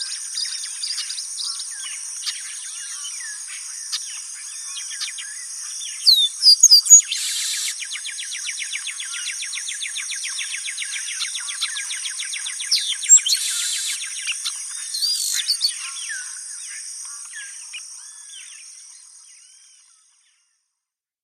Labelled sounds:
Chestnut-capped Blackbird (Chrysomus ruficapillus)
- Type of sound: song